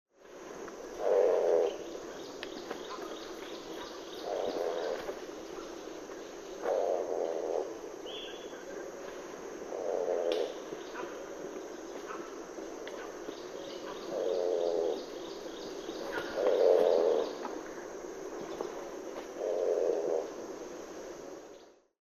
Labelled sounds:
Great Blue Turaco (Corythaeola cristata)
- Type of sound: call
- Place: Semuliki National Park, Bundibugyo, Western Region, Uganda
- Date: 2022-06-21 10:00
- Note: Grunts